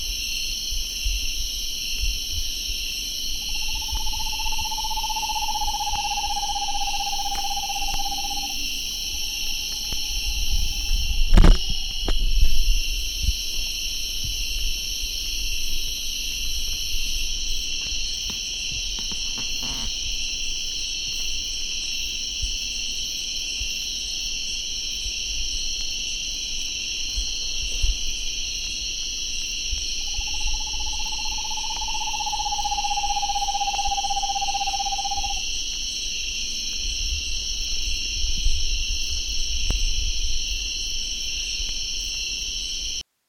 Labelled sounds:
Foothill Screech Owl (Megascops roraimae)
- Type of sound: song
- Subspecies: napensis
- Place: Macas / Bosque de Domono / Morona Santiago, Ecuador
- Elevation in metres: 982
- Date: 2010-08-02 18:56